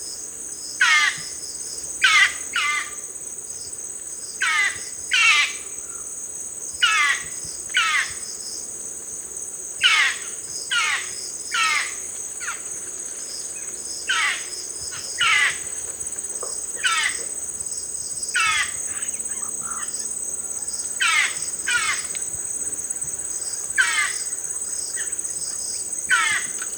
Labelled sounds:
Azure-naped Jay (Cyanocorax heilprini)
- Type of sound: call, song
- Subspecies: hafferi
- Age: adult
- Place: Canutama, Amazonas, Brazil
- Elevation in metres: 90
- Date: 2023-09-28 17:00